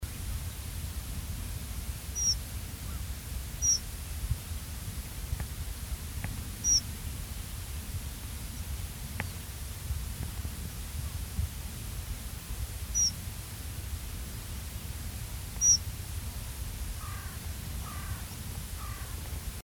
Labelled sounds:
Dunnock (Prunella modularis)
- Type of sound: alarm call
- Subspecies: modularis
- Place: Hallands Väderö, Sweden
- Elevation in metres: 5
- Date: 2017-05-06 08:00
- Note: Male alarm from territorial pair. Low juniper scrub with scattered deciduous bushes